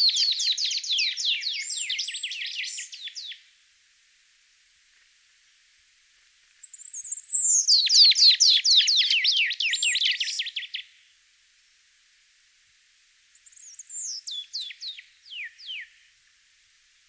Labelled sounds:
Slaty Brushfinch (Atlapetes schistaceus)
- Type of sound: call